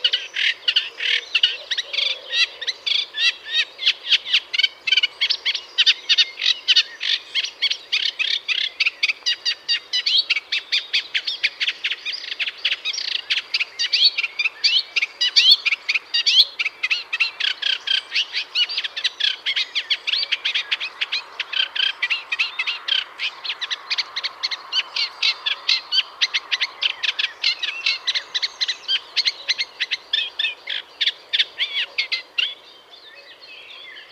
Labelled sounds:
Eurasian Reed Warbler (Acrocephalus scirpaceus)
- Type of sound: song